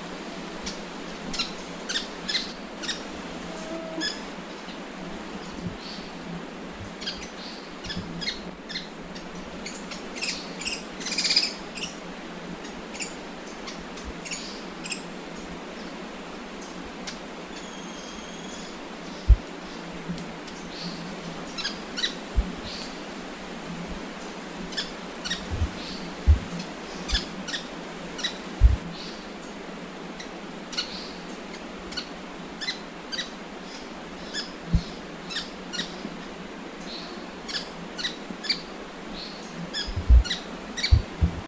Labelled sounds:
Oustalet's Tyrannulet (Phylloscartes oustaleti)
- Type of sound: call